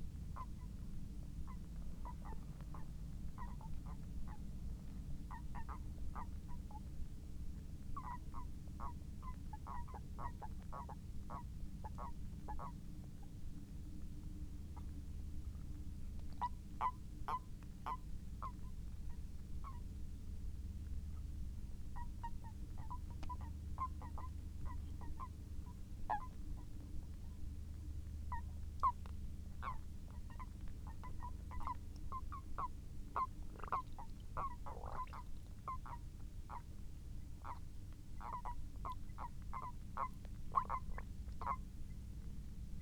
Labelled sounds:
Common Toad (Bufo bufo)
- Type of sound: advertisement call